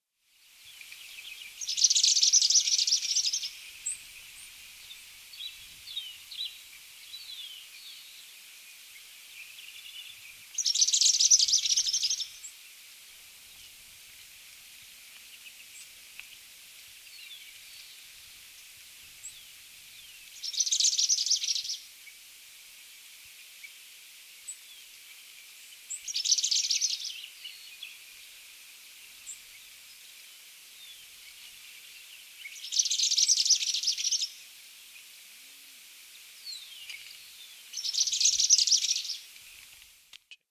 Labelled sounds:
Black-throated Flowerpiercer (Diglossa brunneiventris)
- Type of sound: song
- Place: Celendin, Cajamarca, Peru
- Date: 2008-01-08 13:30
- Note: ID certainty 100%. (Archiv. tape 527 side A track 183 seq. A)